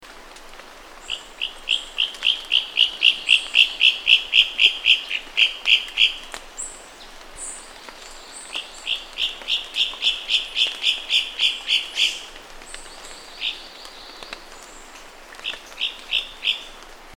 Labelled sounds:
Black-billed Scythebill (Campylorhamphus falcularius)
- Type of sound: canto
- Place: Tecnotruta - Santa Marta, Ibitirama-ES, Espírito Santo, Brazil
- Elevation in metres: 1100
- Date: 2016-09-27 07:05
- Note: habitat:Mata Atlântica; recorder:Sony PCM-M10; microphone:Sennheiser ME-066; volume setting:5.; weather:Nublado